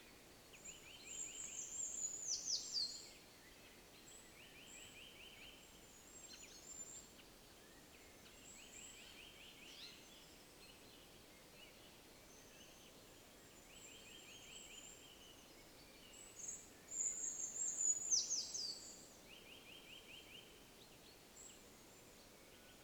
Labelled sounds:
Eurasian Treecreeper (Certhia familiaris)
- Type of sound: song